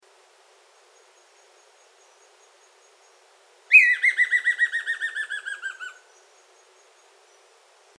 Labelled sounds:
Buff-throated Woodcreeper (Xiphorhynchus guttatus)
- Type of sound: call
- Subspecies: gracilirostris
- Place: Guaramiranga, Ceará, Brazil
- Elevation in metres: 850
- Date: 2023-10-14 17:26